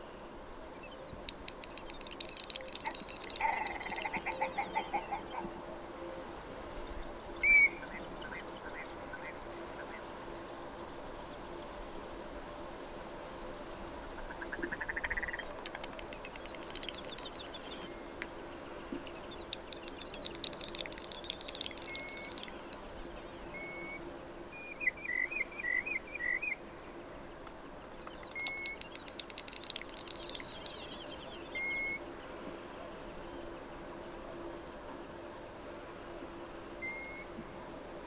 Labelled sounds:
Great Snipe (Gallinago media)
- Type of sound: lekking display